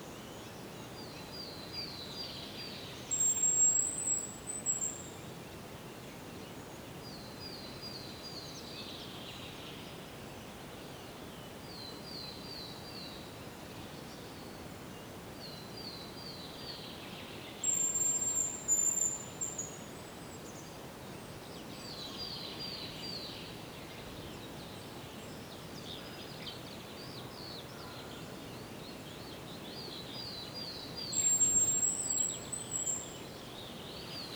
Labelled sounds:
Hazel Grouse (Tetrastes bonasia)
- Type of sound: song